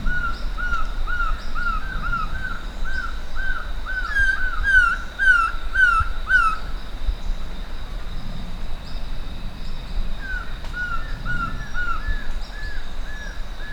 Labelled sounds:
Black-throated Trogon (Trogon rufus)
- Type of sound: call, song
- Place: Macarani, Bahia, Brazil
- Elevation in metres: 320
- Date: 2016-09-27 11:00